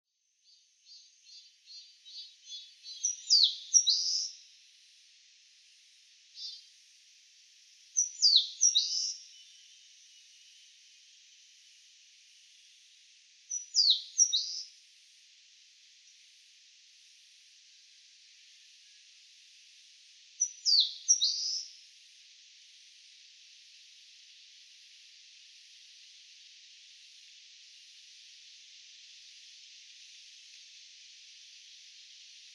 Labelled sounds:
Eastern Crowned Warbler (Phylloscopus coronatus)
- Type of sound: song
- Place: Laoyugou, Beijing, Beijing Shi, China
- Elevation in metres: 980
- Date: 2019-07-25 13:00
- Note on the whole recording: the same individual as XC489063